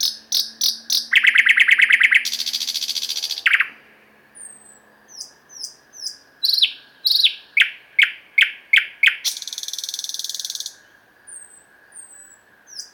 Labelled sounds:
Thrush Nightingale (Luscinia luscinia)
- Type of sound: song